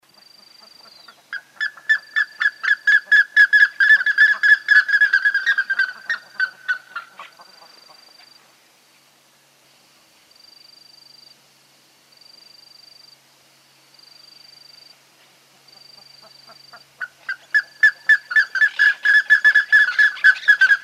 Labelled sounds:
Plumbeous Ibis (Theristicus caerulescens)
- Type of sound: song, chorus
- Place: Rio Pixaim, Poconé, Mato Grosso, Brazil
- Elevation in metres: 110
- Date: 2007-07-11 11:15
- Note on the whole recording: DCB 581-8B